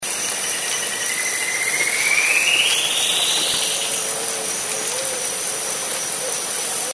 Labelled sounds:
Striped Woodcreeper (Xiphorhynchus obsoletus)
- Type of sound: song
- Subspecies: obsoletus
- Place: Ilha Anavilhanas, west of Manaus, Brazil
- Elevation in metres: 20
- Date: 2006-01-25 15:00